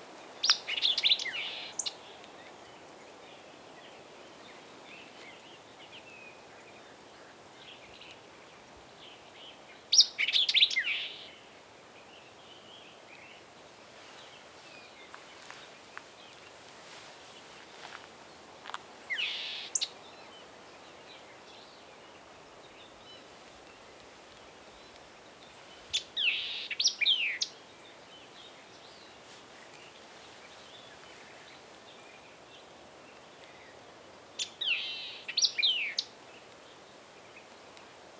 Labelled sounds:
White-eyed Vireo (Vireo griseus)